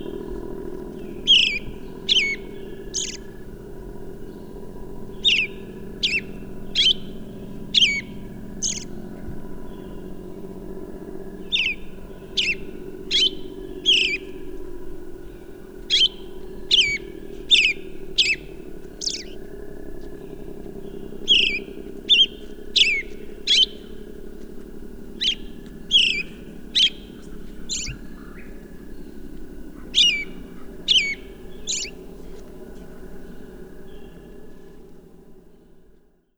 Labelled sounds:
American Robin (Turdus migratorius)
- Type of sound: song